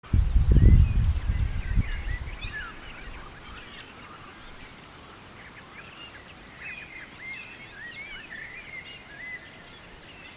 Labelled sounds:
Eurasian Woodcock (Scolopax rusticola)
- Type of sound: flight call
- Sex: male
- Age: adult
- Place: Indyrchi, Yantikovsky District, Chuvashia Republic, Russian Federation
- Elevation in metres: 160
- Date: 2022-06-25 02:00